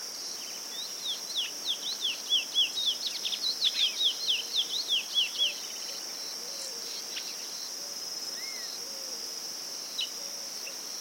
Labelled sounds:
Chestnut-bellied Seed Finch (Sporophila angolensis)
- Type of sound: song
- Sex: male
- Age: adult, uncertain
- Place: Parque Nacional de Ilha Grande, São Jorge do Patrocínio, Paraná., Brazil
- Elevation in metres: 380
- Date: 2020-10-04 08:00